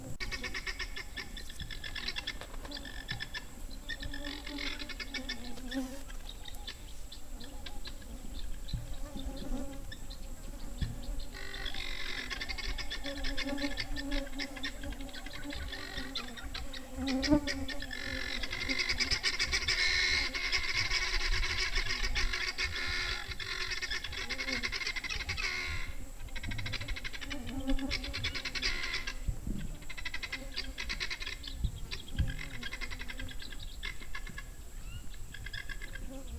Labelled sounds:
Helmeted Guineafowl (Numida meleagris)
- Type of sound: call
- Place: Larabanga, West Gonja, Northern Region, Ghana
- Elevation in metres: 170
- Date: 2001-01-26 17:00
- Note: No modification. Near the village, but no exact location